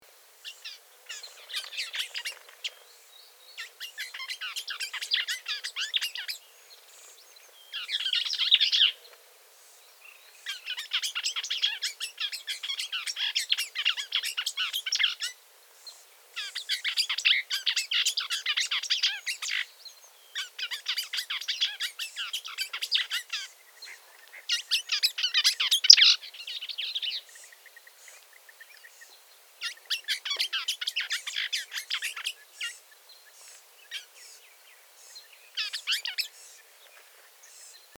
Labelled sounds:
Bell's Vireo (Vireo bellii)
- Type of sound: courtship song
- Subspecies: medius
- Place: Blue Creek, Big Bend Naitonal Park, Brewster Co., Texas, United States
- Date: 2009-05-17 09:45
- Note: low amplitude song that is much more complex than normal song